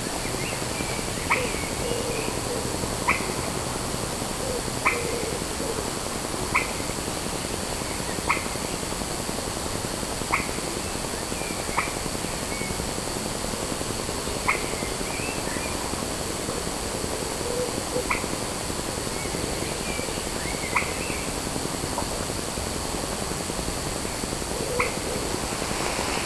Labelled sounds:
Common Moorhen (Gallinula chloropus)
- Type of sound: call